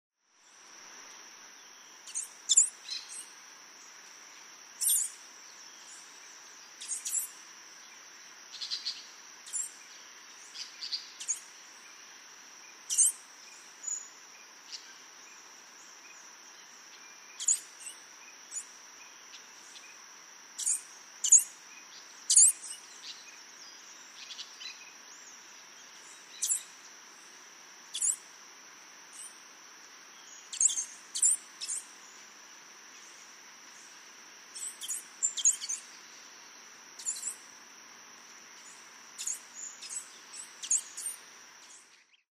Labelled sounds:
Swallow Tanager (Tersina viridis)